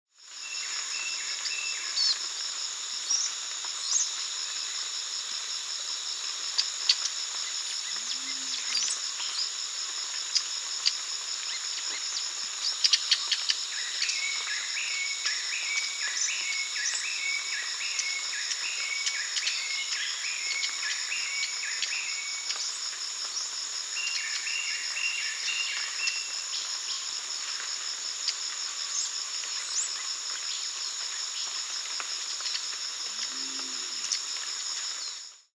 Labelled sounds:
Yellow-eared Spiderhunter (Arachnothera chrysogenys)
- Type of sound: call, song
- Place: Kawag Danum, Sabah, Borneo, Malaysia
- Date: 2017-02-18 08:30
- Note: Either this species or Spectacled Spiderhunter, as both species were in the canopy of this tree. Based on voice, most likely present species. Also the high-pitched calls